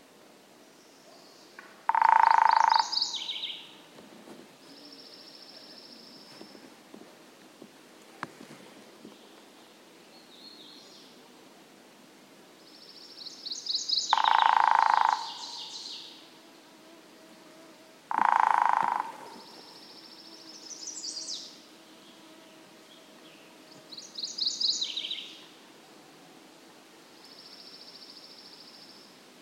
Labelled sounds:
Mourning Warbler (Geothlypis philadelphia)
- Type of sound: song